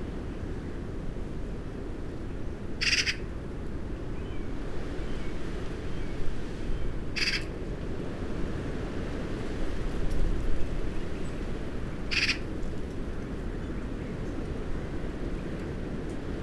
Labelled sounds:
Eurasian Magpie (Pica pica)
- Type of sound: call